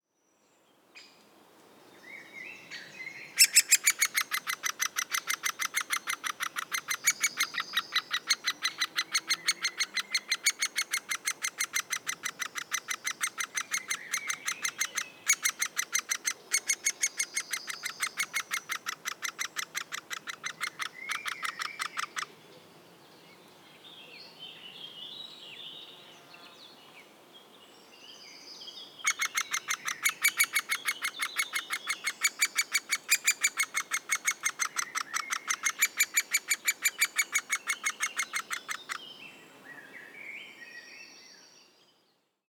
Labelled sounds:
Great Spotted Woodpecker (Dendrocopos major)
- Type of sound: alarm call, begging call
- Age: adult, nestling
- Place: Gmina Wyry (near Gostyn), Mikołów County, Silesian Voivodeship, Poland
- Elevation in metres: 240
- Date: 2022-06-06 20:10
- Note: Mixed forest, nesthole in an oak, about 3 m high, ME 66, Tascam DR-100 MK III